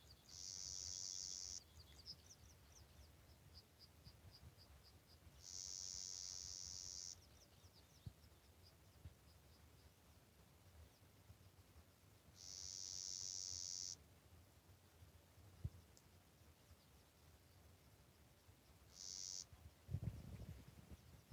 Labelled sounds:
Chinese Bush Warbler (Locustella tacsanowskia)
- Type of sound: call